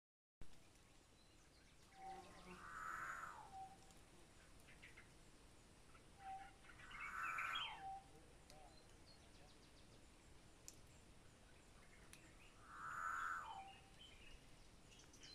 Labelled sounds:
Turati's Boubou (Laniarius turatii)
- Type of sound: duet, song
- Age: adult
- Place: Baruel, Préfecture de Mamou, Mamou, Guinea
- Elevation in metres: 360
- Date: 2023-02-19 12:30